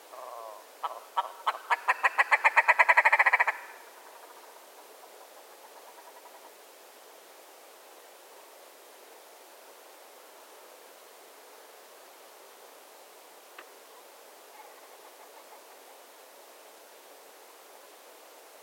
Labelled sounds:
Willow Ptarmigan (Lagopus lagopus)
- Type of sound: song